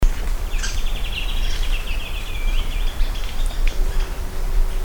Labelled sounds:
Black-capped Becard (Pachyramphus marginatus)
- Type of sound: song
- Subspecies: marginatus
- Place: Reserva Natural Salto Morato, Guaraqueçaba, Paraná, Brazil
- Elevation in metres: 0
- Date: 2005-06-08
- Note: Possibly the first documented record of the species for the state of Paraná (though Parrini may have recorded it previously as well)